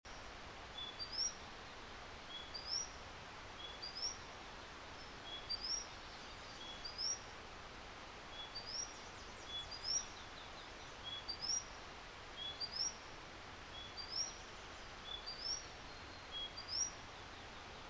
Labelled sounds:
Large-billed Leaf Warbler (Phylloscopus magnirostris)
- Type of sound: call
- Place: Longcanggou, Yingjing, Sichuan, China
- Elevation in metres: 1800
- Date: 2016-06-08 13:00
- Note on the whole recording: Bird carrying food to an unseen nest